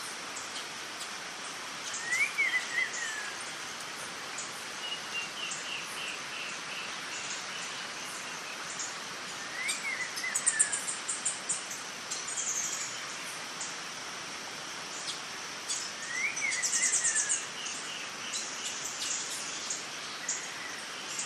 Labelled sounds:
Slate-colored Grosbeak (Saltator grossus)
- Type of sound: song